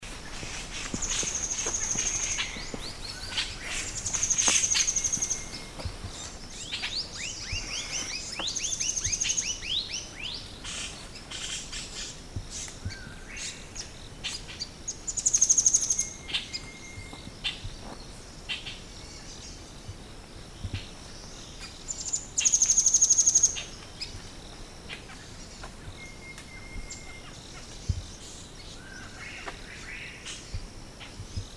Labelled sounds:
Yellow-billed Nuthatch (Sitta solangiae)
- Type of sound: call
- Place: Jianfengling, Hainan Sheng, China
- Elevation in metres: 900
- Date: 2022-01-14 08:00
- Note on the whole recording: Plus an unknown background sound 2s-10s